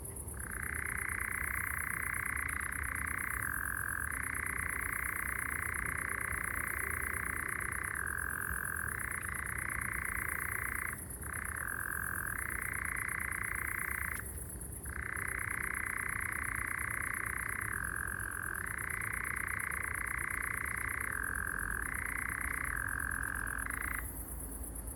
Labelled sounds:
European Nightjar (Caprimulgus europaeus)
- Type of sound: song
- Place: Arrondissement de Saint-Jean-d'Angély (near Saint-Savinien), Charente-Maritime, Nouvelle-Aquitaine, France
- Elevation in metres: 20
- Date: 2022-07-04 23:00